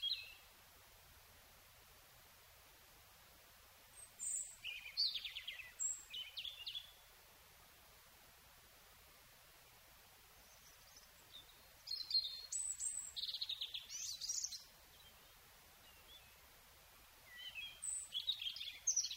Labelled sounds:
European Robin (Erithacus rubecula)
- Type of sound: song